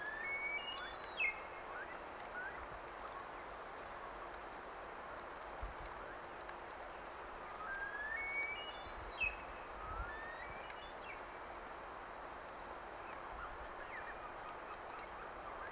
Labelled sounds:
Caucasian Snowcock (Tetraogallus caucasicus)
- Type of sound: song
- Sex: male
- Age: adult
- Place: Mtskheta-Mtianeti, Georgia
- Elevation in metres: 2100
- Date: 2015-05-10 08:50
- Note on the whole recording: Apologies for annoying audio feedback